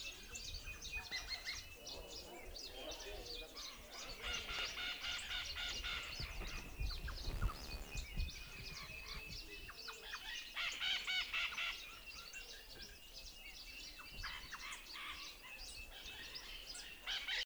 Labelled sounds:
Scarlet-fronted Parakeet (Psittacara wagleri)
- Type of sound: song